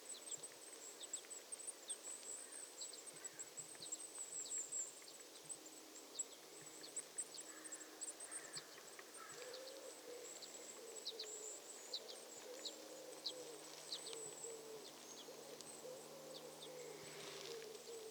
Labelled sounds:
Lesser Redpoll (Acanthis cabaret)
- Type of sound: flight call
- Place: Saint-Léger-en-Yvelines, Yvelines, Île-de-France, France
- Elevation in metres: 130
- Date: 2021-01-10 08:00